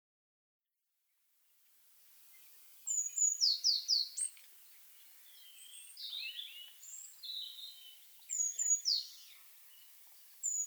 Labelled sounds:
Eurasian Blue Tit (Cyanistes caeruleus)
- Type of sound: song
- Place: Helgøya, Ringsaker, Hedmark, Norway
- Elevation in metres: 280
- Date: 2016-05-27 09:00